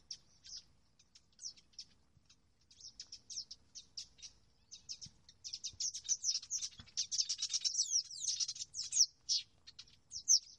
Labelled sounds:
Black-headed Weaver (Ploceus melanocephalus)